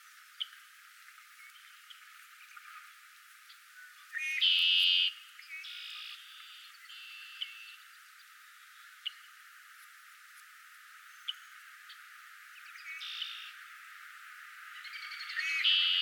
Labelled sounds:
Red-winged Blackbird (Agelaius phoeniceus)
- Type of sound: song